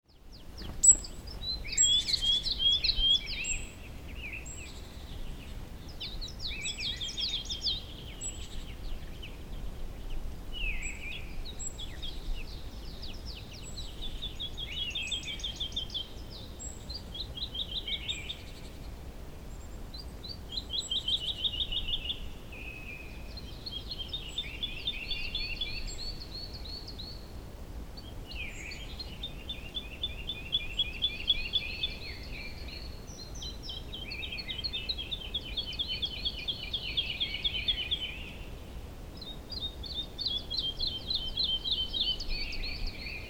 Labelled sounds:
Woodlark (Lullula arborea)
- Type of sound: song
- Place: Gmina Chorzele, przasnyski, mazowieckie, Poland
- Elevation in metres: 180
- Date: 2018-04-07 09:30